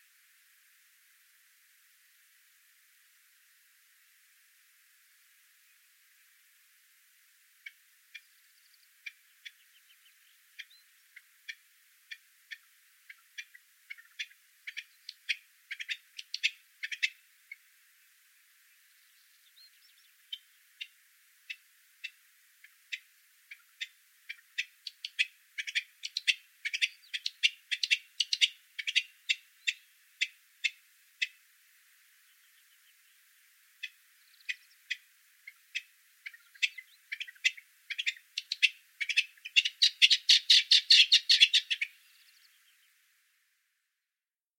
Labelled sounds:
Rock Partridge (Alectoris graeca)
- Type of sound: song